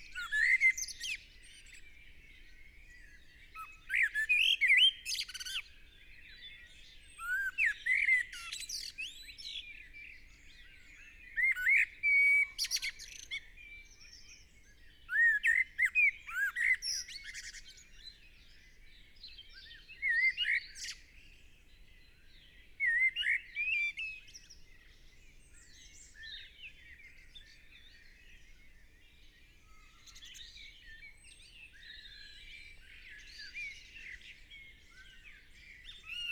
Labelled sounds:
Common Blackbird (Turdus merula)
- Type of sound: song